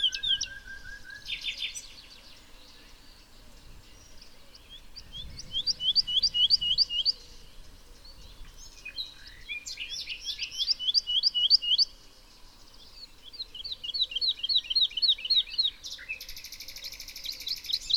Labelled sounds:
Woodlark (Lullula arborea)
- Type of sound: song